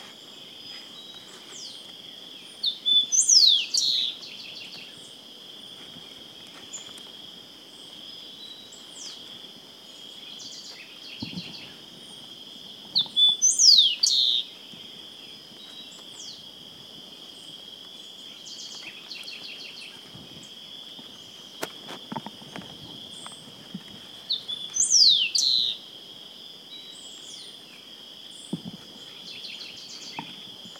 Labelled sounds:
Rufous-collared Sparrow (Zonotrichia capensis)
- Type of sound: song